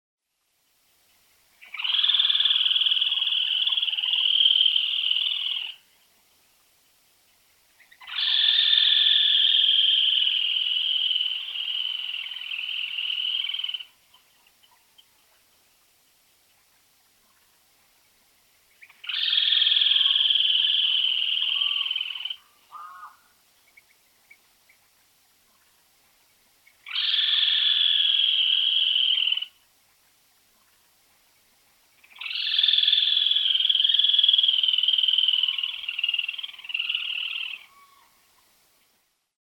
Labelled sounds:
Rufous-sided Crake (Laterallus melanophaius)
- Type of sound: Song
- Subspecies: melanophaius
- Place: Laguna del dique Itiyuro (rio Carapari), Tartagal, Salta, Argentina